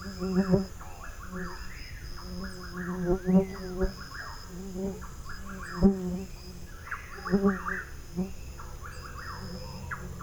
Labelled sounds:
Rufous Nightjar (Antrostomus rufus)